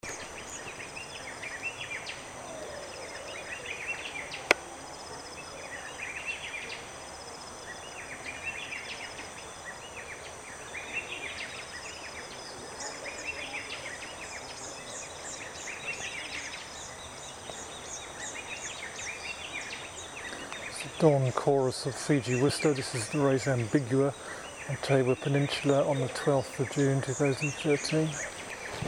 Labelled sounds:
Fiji Whistler (Pachycephala vitiensis)
- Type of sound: song
- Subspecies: ambigua
- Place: Loa, Cakaudrove, Northern Division, Fiji
- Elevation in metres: 20
- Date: 2013-06-12 06:00
- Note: These birds were very vocal just after dawn but quietened down as the day went on, this was the dawn chorus; subspecies assignation tentative